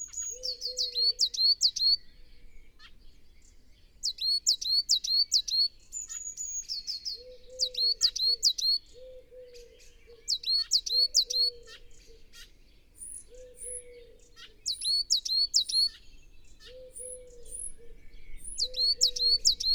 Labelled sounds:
Coal Tit (Periparus ater)
- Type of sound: song